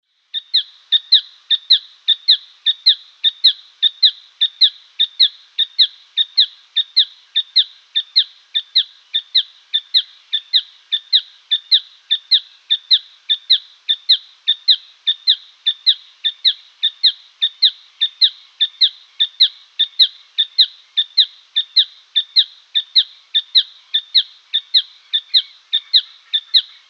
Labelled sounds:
Magellanic Tapaculo (Scytalopus magellanicus)
- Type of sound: song
- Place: PN Lago Puelo, Chubut, Argentina